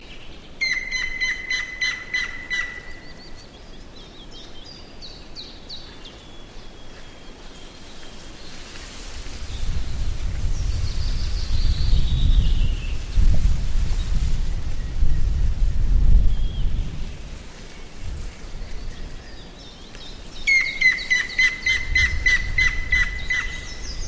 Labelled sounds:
Grey-headed Woodpecker (Picus canus)
- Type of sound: call
- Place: Estonia
- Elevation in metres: 0
- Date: 2016-05-04 10:00